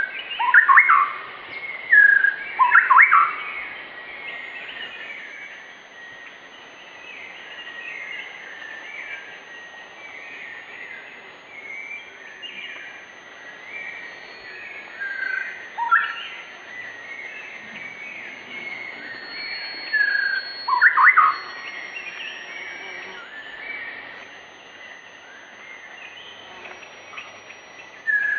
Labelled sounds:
White-rumped Shama (Copsychus malabaricus)
- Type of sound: song